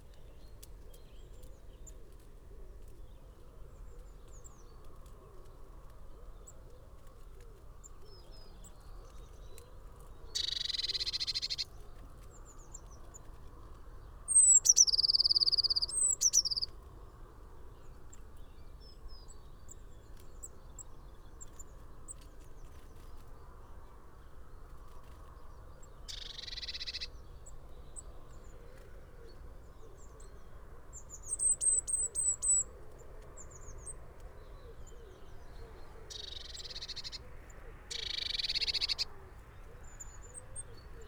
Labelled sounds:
Eurasian Blue Tit (Cyanistes caeruleus)